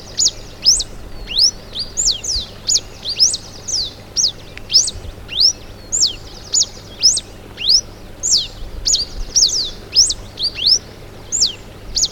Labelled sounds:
Ringed Warbling Finch (Microspingus torquatus)